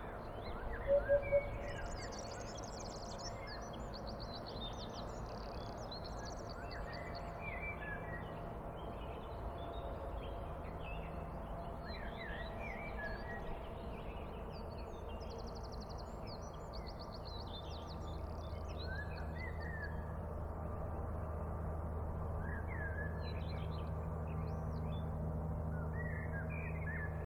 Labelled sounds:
Eurasian Hoopoe (Upupa epops)
- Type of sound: song